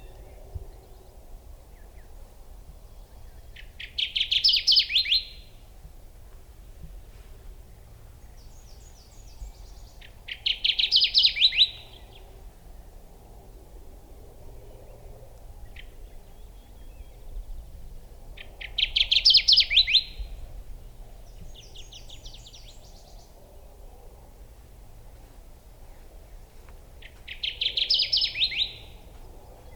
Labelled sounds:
Kirtland's Warbler (Setophaga kirtlandii)
- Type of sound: song